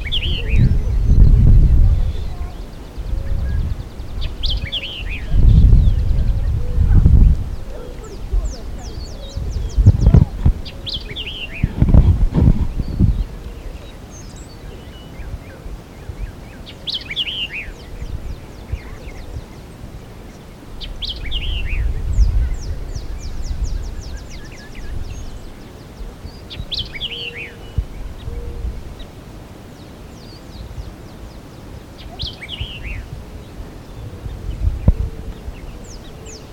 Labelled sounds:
White-eyed Vireo (Vireo griseus)
- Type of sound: song